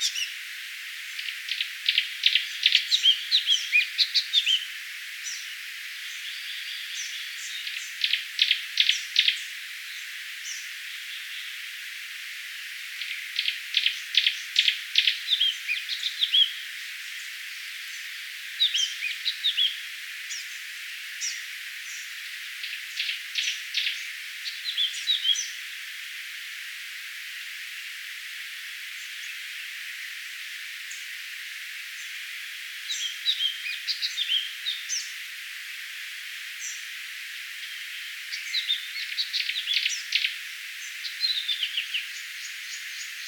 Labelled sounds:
Brown Parisoma (Curruca lugens)
- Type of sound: song